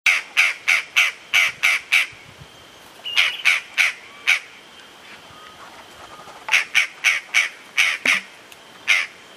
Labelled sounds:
Purplish Jay (Cyanocorax cyanomelas)
- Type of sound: song
- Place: Pousada Piuval, Transpantaneira km 12, Poconé, MT, Brazil
- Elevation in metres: 120
- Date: 2017-10-15 10:28